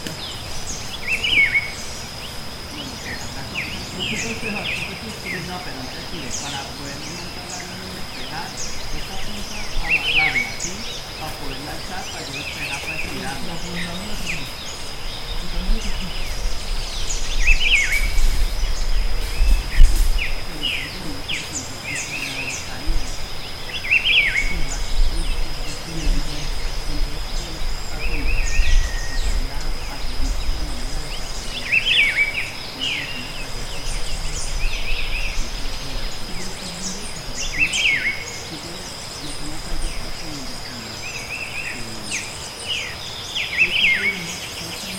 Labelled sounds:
Yellow-browed Shrike-Vireo (Vireolanius eximius)
- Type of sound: song
- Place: Guaduas, Cundinamarca, Colombia
- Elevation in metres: 1200
- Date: 2017-02-11 09:30
- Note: Same male as XC390625, but 4 minutes later